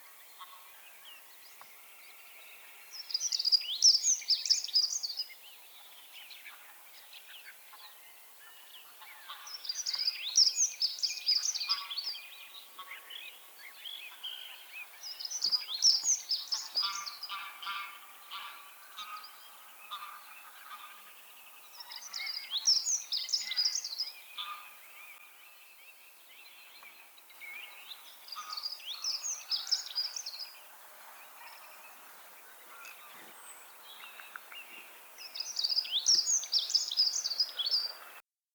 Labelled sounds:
Dunnock (Prunella modularis)
- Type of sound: song